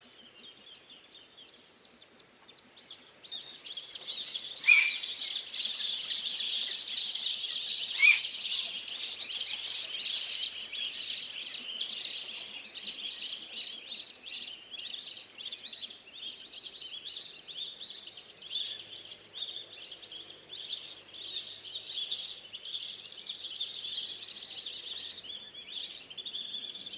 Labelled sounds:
Alpine Swift (Tachymarptis melba)
- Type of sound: alarm call
- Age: adult
- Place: Valle del Guadiato (near Obejo), Córdoba, Andalucía, Spain
- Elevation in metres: 400
- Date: 2022-10-05
- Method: in the hand
- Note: en este gran peñón que destaca en un mosaico de olivar de sierra y monte mediterráneo anida todos los años una colonia de unas 30 parejas de vencejo real cuyas evoluciones se pueden observar al anochecer. emiten llamadas de alarma a causa de una familia de búho real que también cría allí